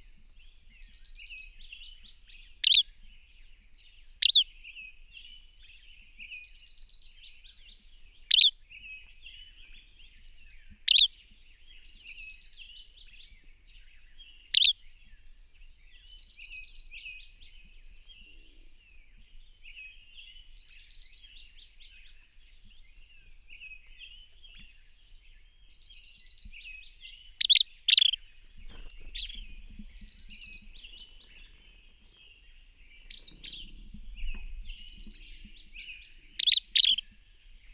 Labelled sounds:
Buff-breasted Flycatcher (Empidonax fulvifrons)
- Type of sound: dawn song